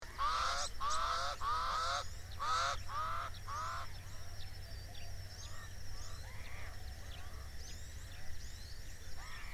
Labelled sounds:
Pied Crow (Corvus albus)
- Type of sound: flight call
- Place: Bugisi, Shinyanga region, Tanzania
- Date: 2008-02-24
- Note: Bird flying overhead